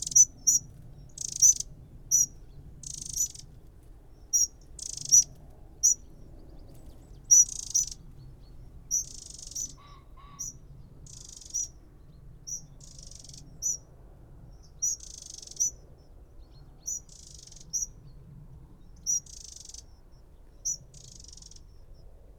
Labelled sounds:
Dunnock (Prunella modularis)
- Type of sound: call
- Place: Ryedale District (near West Lutton), North Yorkshire, England, United Kingdom
- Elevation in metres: 100
- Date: 2017-10-23 08:45